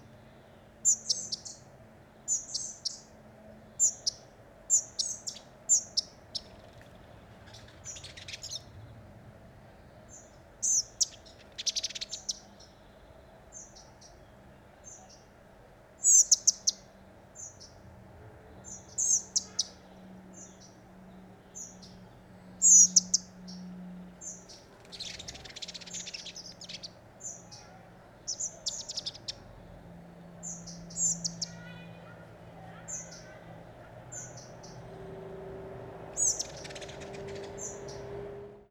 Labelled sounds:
Spotted Flycatcher (Muscicapa striata)